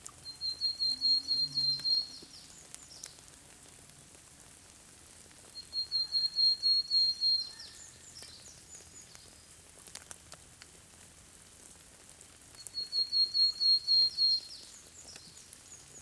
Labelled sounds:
Willow Tit (Poecile montanus)